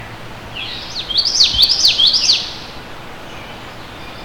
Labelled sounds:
Common Yellowthroat (Geothlypis trichas)
- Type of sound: song
- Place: Michigan, Waterloo SRA, United States
- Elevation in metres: 280
- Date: 2007-07-06